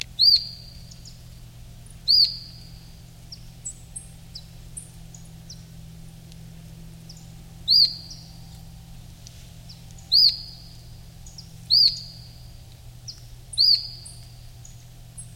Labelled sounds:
Rough-legged Tyrannulet (Phyllomyias burmeisteri)
- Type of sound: call
- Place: Candiota, Rio Grande do Sul, Brazil
- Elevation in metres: 220
- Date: 2015-07-14 09:30